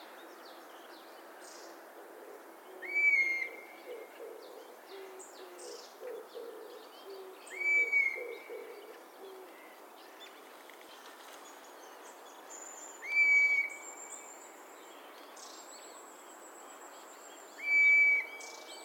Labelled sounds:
White's Thrush (Zoothera aurea)
- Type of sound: song
- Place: Chilgok-gun, Gyeongsangbuk-do, South Korea
- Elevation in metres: 120
- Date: 2017-04-14 06:30
- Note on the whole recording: Variation on normal song